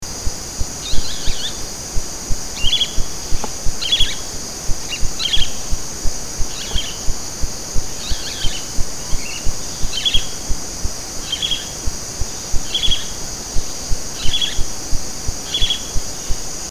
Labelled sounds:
Boat-billed Flycatcher (Megarynchus pitangua)
- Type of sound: call
- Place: Establecimiento Los Picazos, Tres Marias, Formosa, Argentina
- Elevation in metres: 60
- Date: 2012-11-23 17:30
- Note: Pair in a tree top